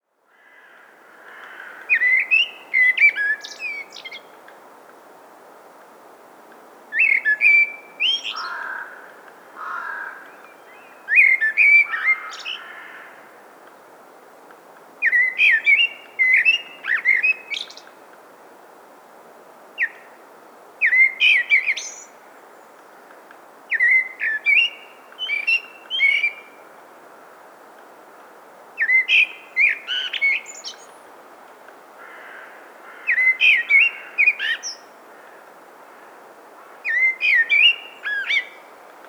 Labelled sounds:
Common Blackbird (Turdus merula)
- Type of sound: song
- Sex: male
- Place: Kallvik, Helsinki, Uusimaa, Finland
- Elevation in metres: 0
- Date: 2021-03-25 07:40